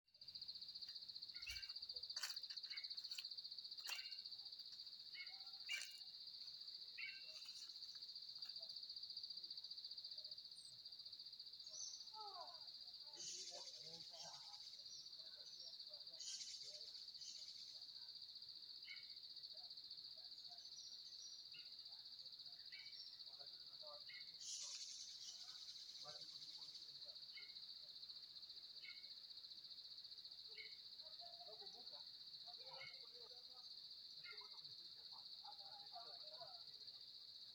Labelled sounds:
Yellow-streaked Greenbul (Phyllastrephus flavostriatus)
- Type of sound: call
- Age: adult
- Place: Amani nature reserve, East Usambara, Tanga, Tanzania
- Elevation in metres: 900
- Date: 2021-04-02
- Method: field recording, in the hand
- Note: bird caught during a bird ringing session at amani nature reserve,recorded by Kennedy Elly